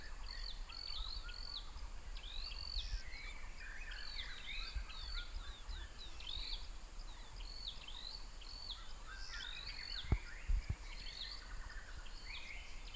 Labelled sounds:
Dark-necked Tailorbird (Orthotomus atrogularis)
- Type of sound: call
- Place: Garbhanga Forest (near Guwahati), Kamrup Metropolitan, Assam, India
- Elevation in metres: 90
- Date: 2019-04-22 08:00